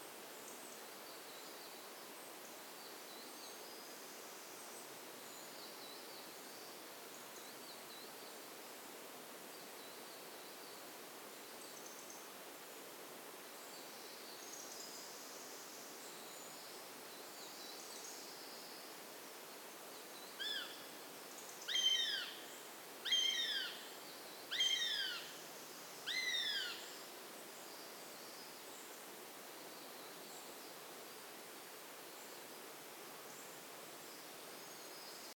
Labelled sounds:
Northern Goshawk (Accipiter gentilis)
- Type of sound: begging call